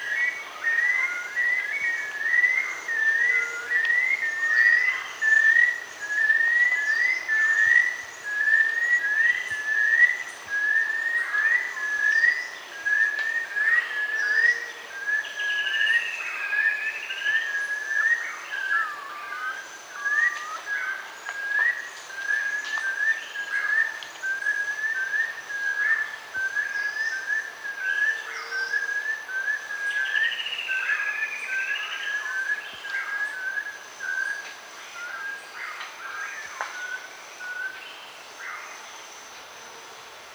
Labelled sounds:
Uniform Crake (Amaurolimnas concolor)